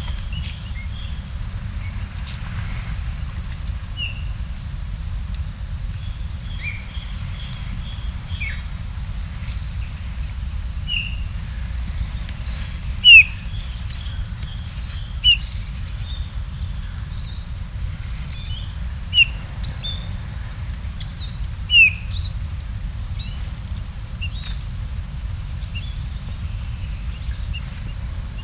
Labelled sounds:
Eurasian Bullfinch (Pyrrhula pyrrhula)